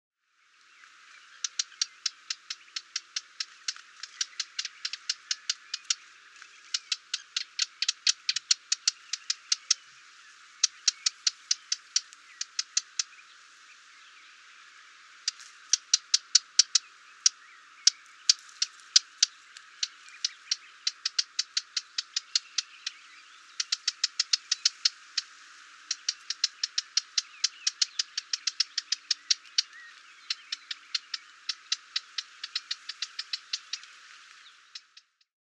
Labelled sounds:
Subalpine Warbler (Sylvia cantillans)
- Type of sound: call
- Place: Le Chaffaut-Saint-Jurson, Alpes-de-Haute-Provence, Provence-Alpes-Côte d'Azur, France
- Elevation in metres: 550
- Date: 2011-05-16